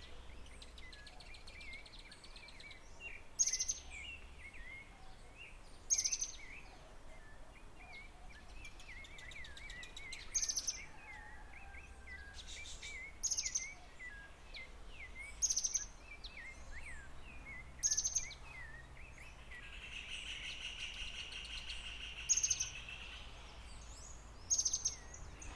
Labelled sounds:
White-crested Tyrannulet (Serpophaga subcristata)
- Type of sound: song